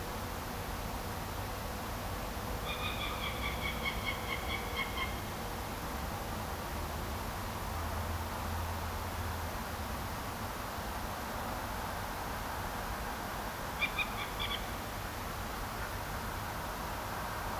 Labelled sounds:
Common Moorhen (Gallinula chloropus)
- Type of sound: nocturnal flight call
- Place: Rda. Sant Ramon - Miquel (near Sant Boi de Llobregat), Barcelona, Catalunya, Spain
- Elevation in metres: 30
- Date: 2020-04-11 03:00
- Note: Equipo: Olympus LS P4 Metropolitan Zone Barcelona. Orientation Mic. SW